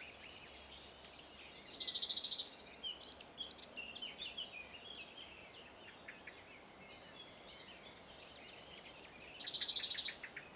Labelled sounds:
Western Bonelli's Warbler (Phylloscopus bonelli)
- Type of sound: song